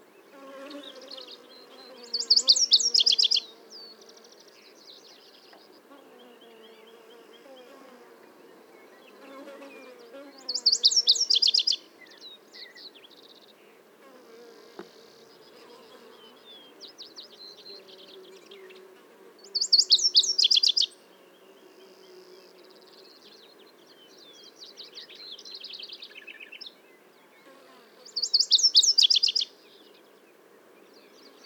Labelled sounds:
Lazuli Bunting (Passerina amoena)
- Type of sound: song